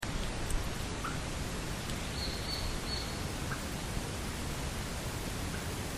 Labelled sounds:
Creamy-bellied Thrush (Turdus amaurochalinus)
- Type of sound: call
- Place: Banhado do Maçarico region, Rio Grande, Rio Grande do Sul, Brazil
- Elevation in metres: 8
- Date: 2011-07-08 17:00
- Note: Distant; only to document the species; in eucalyptus grove